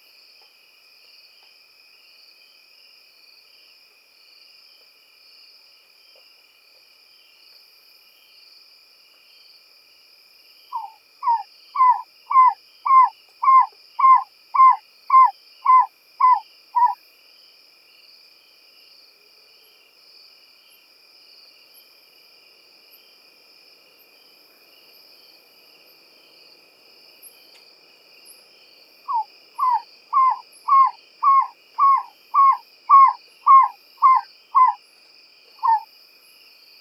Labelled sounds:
African Barred Owlet (Glaucidium capense)
- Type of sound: song